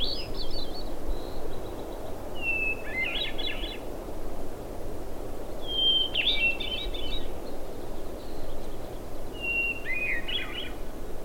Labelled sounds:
Hermit Thrush (Catharus guttatus)
- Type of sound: song